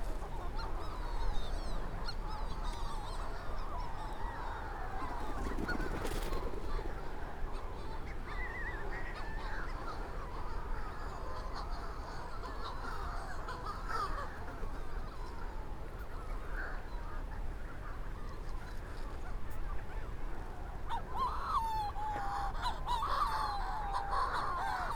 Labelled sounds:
Manx Shearwater (Puffinus puffinus)